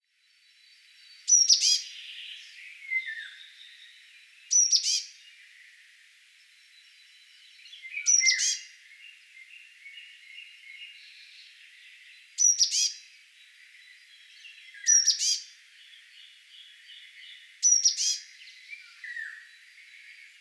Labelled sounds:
Azure Tit (Cyanistes cyanus)
- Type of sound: call
- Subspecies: tianschanicus
- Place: Sharyn Hunting Lodges, Shonzhy (Chundzha), Kazakhstan
- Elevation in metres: 750
- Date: 2017-05-11 06:00